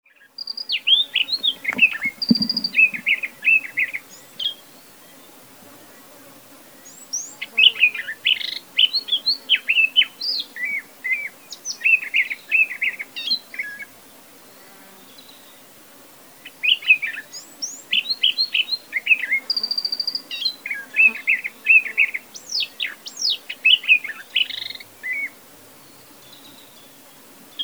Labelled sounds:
White-throated Robin-Chat (Cossypha humeralis)
- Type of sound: song
- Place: Vaalkop Dam, Bird Sanctuary section, North West, South Africa
- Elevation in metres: 1000
- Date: 2015-12-26 08:00
- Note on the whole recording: A varied sequence including much mimicry, e.g. of Jacobin Cuckoo